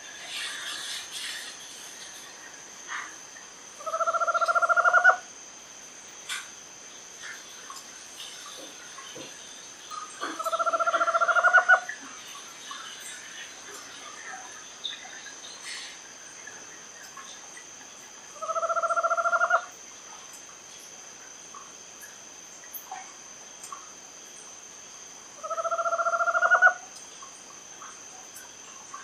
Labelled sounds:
Tropical Screech Owl (Megascops choliba)
- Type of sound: song